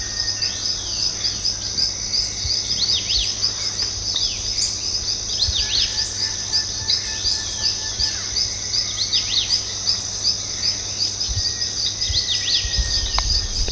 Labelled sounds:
Dusky-capped Greenlet (Pachysylvia hypoxantha)
- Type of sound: call
- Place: Pantiacolla Lodge, Madre de Dios, Peru
- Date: 2001-10-09
- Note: Series of calls. Habitat: Evergreen lowland forest, Terra firme forest. Ref: PC12B406